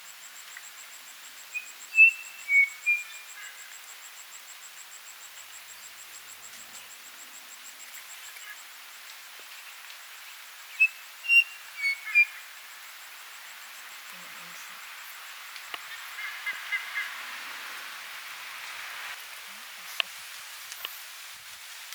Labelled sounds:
Grey Whistler (Pachycephala simplex)
- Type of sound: song
- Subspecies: simplex
- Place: Holmes, Darwin Municipality, Northern Territory, Australia
- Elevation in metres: 10
- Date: 2019-08-26 11:00
- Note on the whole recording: Natural calls from single individual high in nearby tree